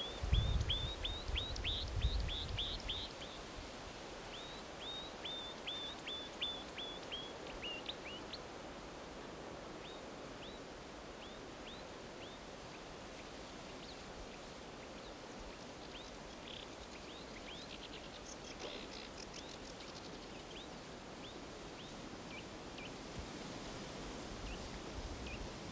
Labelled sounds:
Marsh Warbler (Acrocephalus palustris)
- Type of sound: song